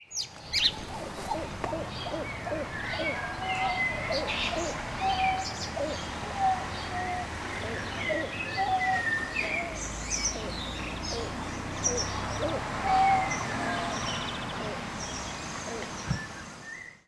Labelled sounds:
Pied-billed Grebe (Podilymbus podiceps)
- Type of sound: song
- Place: Azores, Portugal
- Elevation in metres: 260
- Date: 2015-07-06 16:00